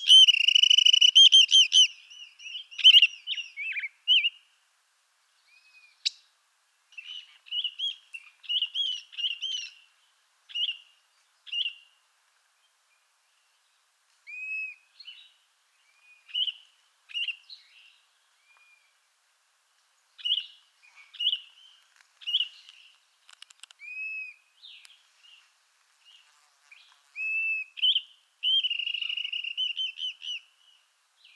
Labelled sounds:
Dusky-capped Flycatcher (Myiarchus tuberculifer)
- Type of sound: call